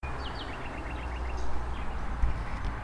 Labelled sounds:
Common Nightingale (Luscinia megarhynchos)
- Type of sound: song
- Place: Baix Camp (near Cambrils), Tarragona, Catalunya, Spain
- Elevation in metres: 0
- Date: 2020-06-01 10:00